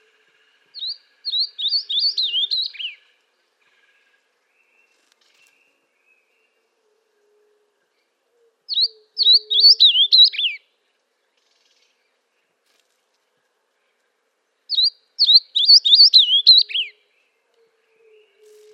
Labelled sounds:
Red-breasted Chat (Granatellus venustus)